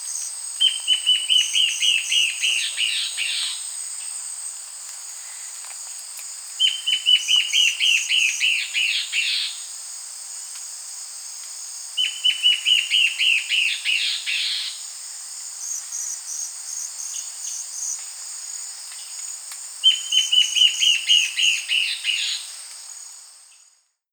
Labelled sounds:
Peruvian Warbling Antbird (Hypocnemis peruviana)
- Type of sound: song
- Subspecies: saturata
- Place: Sani Lodge, Sucumbíos, Ecuador
- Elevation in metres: 240
- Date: 2019-06-26 08:30